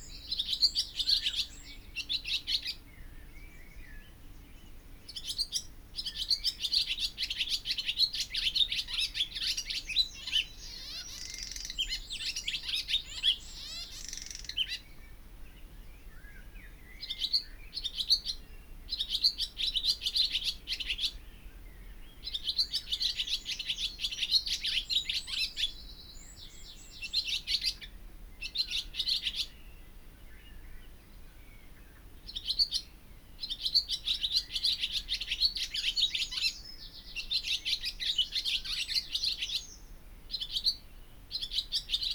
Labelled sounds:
Barn Swallow (Hirundo rustica)
- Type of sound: song